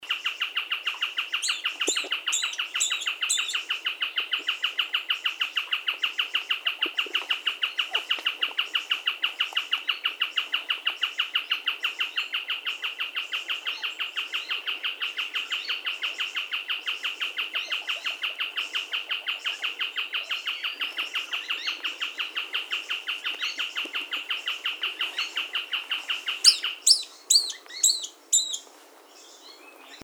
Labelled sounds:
Unadorned Flycatcher (Myiophobus inornatus)
- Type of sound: call
- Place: Miguelito Pipeline Rd., Cochabamba dept., Bolivia
- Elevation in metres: 1700
- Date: 2008-09-15 09:30
- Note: Response to playback from a bird about 2-4m up in chusquioid bamboo-dominated subtropical forest edge